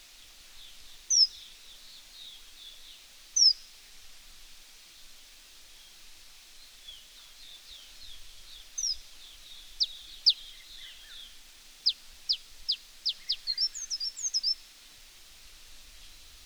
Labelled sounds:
Malachite Sunbird (Nectarinia famosa)